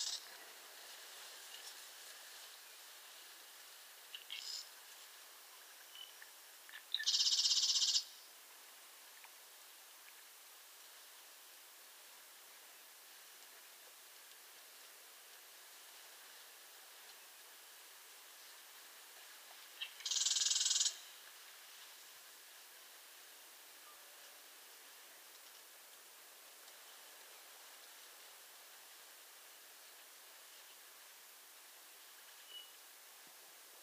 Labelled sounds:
Marsh Wren (Cistothorus palustris)
- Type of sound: song